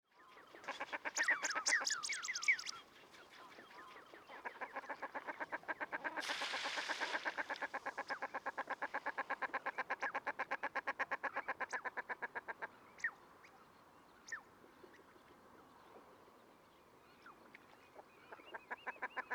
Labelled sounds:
Common Shelduck (Tadorna tadorna)
- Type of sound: call, subsong
- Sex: female, male
- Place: Ventlinge strand, Öland, Sweden
- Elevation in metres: 0
- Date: 2019-05-22 12:50